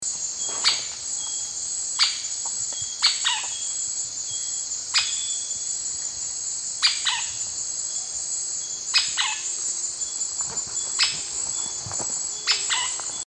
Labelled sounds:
Olive-backed Foliage-gleaner (Automolus infuscatus)
- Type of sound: call
- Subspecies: purusianus
- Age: adult
- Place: Rio Javarí, AM. Reserva Natural Palmarí, Brazil
- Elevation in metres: 80
- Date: 2020-09-20 08:00